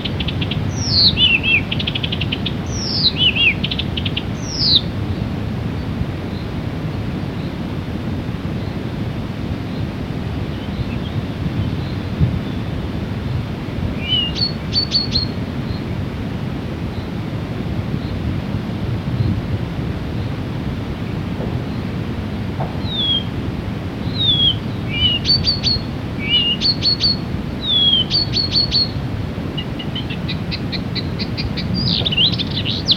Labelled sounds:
Blyth's Reed Warbler (Acrocephalus dumetorum)
- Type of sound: song